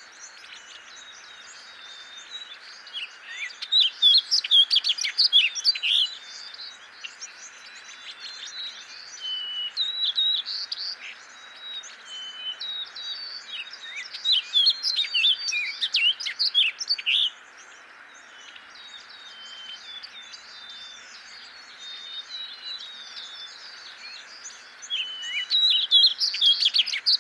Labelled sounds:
Orchard Oriole (Icterus spurius)
- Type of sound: song